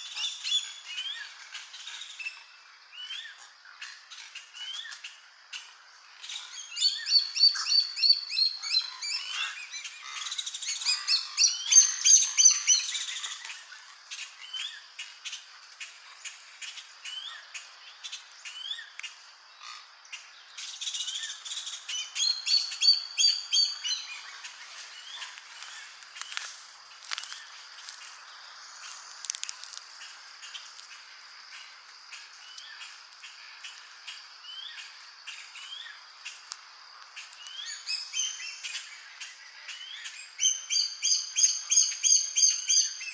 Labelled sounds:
Common Black Hawk (Buteogallus anthracinus)
- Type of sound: song